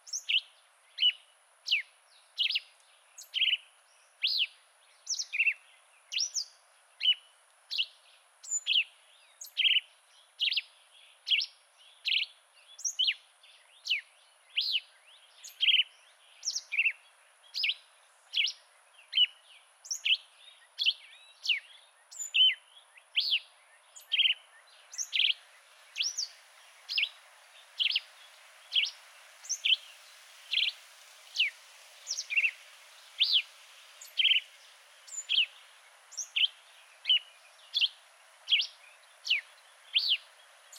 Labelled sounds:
Yellow-green Vireo (Vireo flavoviridis)
- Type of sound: song